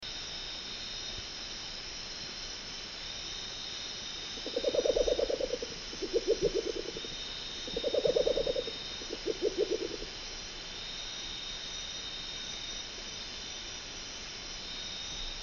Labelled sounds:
Tawny-browed Owl (Pulsatrix koeniswaldiana)
- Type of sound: duet, song
- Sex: female, male
- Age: adult
- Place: Reserva Ecológica dos Petroleiros, Tinguá, Nova Iguaçu, RJ, Brazil
- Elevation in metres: 100
- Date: 2013-04-18 22:30